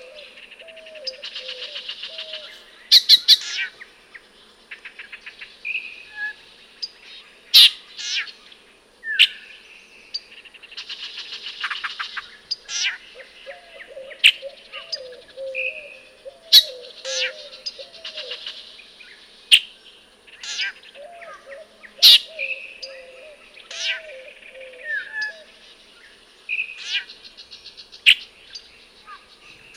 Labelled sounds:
Yellow-breasted Chat (Icteria virens)
- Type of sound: song